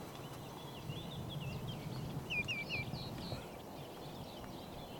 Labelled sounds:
Common Greenshank (Tringa nebularia)
- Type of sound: flight call
- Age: adult
- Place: Décines-Charpieu, Rhône, Auvergne-Rhône-Alpes, France
- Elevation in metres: 180
- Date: 2021-04-16 09:00